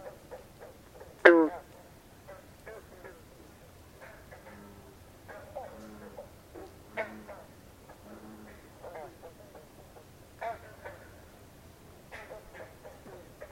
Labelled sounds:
Bronze Frog (Aquarana clamitans)
- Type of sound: advertisement call